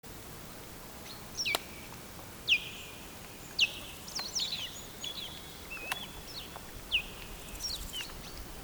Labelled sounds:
Western Osprey (Pandion haliaetus)
- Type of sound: call
- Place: Yurinskiy Rayon, Mari El Republic, Russian Federation
- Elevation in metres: 70
- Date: 2019-08-21 10:30